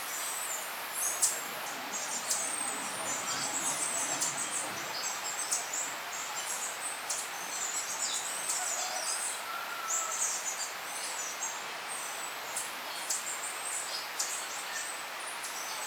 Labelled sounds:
Ashy-throated Bush Tanager (Chlorospingus canigularis)
- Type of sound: call